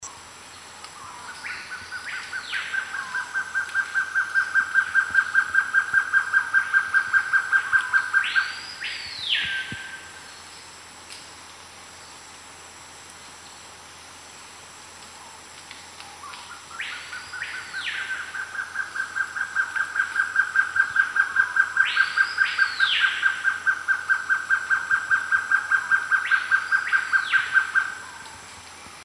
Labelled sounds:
Guianan Trogon (Trogon violaceus)
- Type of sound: song
- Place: Trilha do Buritizal - Serra do Viruá - Parque Nacional do Viruá, Brazil
- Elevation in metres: 90
- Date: 2010-07-22 17:00